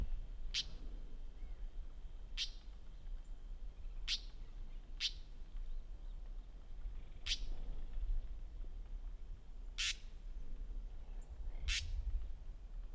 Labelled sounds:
White-banded Mockingbird (Mimus triurus)
- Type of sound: call
- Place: Estancia Perforacion, Santa Cruz dept., Bolivia
- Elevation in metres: 480
- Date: 2021-06-29 09:33